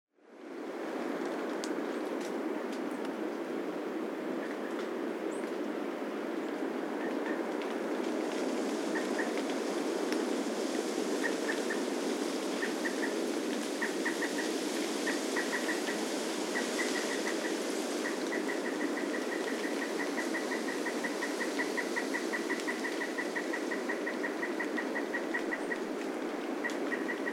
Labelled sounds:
Blackish Tapaculo (Scytalopus latrans)
- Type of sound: song
- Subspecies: subcinereus
- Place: Bosque Paja Blanca, Chota, Cajamarca, Peru
- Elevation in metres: 2900
- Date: 2008-08-08 16:27